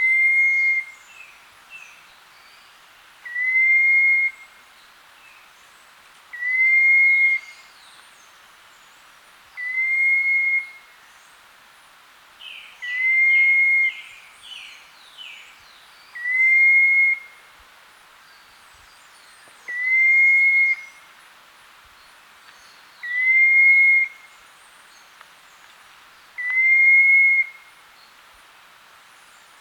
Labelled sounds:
Bicolored Antpitta (Grallaria rufocinerea)
- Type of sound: call